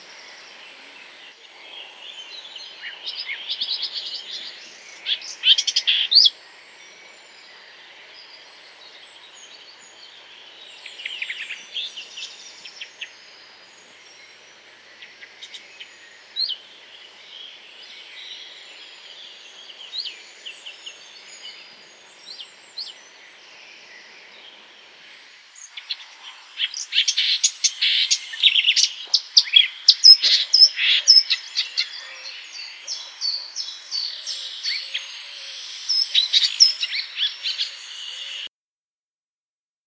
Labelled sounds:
Marsh Warbler (Acrocephalus palustris)